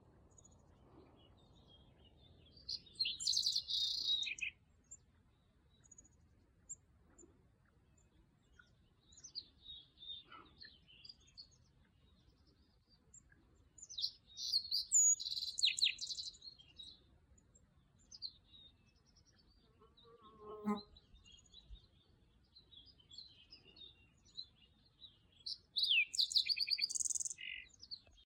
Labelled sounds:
Green-tailed Towhee (Pipilo chlorurus)
- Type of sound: song
- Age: adult
- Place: Glenbrook, Douglas County, Nevada, United States
- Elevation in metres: 2300
- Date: 2021-07-06 06:15